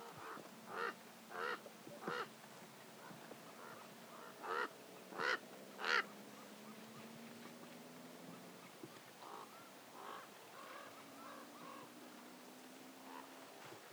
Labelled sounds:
Northern Raven (Corvus corax)
- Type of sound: call